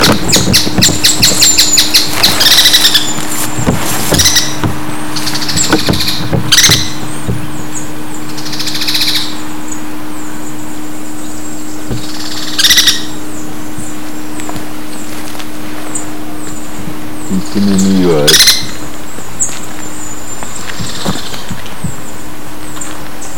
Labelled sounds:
Flammulated Treehunter (Thripadectes flammulatus)
- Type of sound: song
- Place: Belmira, Antioquia, Colombia
- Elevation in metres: 2600
- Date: 2021-08-07 06:30